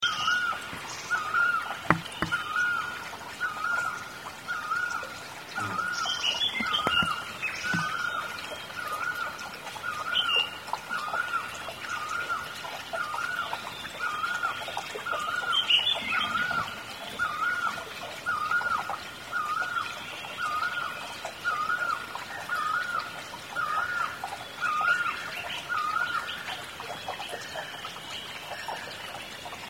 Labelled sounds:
Great Barbet (Psilopogon virens)
- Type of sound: song
- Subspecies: virens
- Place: Jiuliushan NR, Jiangxi, China
- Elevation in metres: 400
- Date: 2016-01-08 07:30